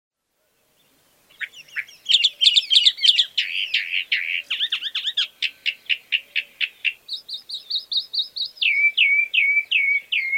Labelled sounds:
Chalk-browed Mockingbird (Mimus saturninus)
- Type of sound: song
- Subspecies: modulator
- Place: Estancia El Potrero (casco), Gualeguaychu_Entre Rios, Argentina